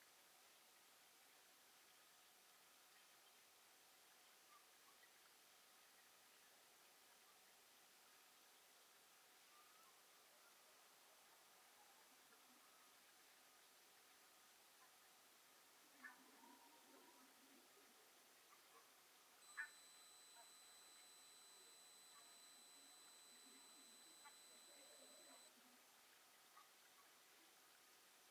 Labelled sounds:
Barnacle Goose (Branta leucopsis)
- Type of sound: nocturnal flight call
- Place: Hov, Uppsala, Uppsala län, Sweden
- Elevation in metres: 30
- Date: 2020-05-06 02:36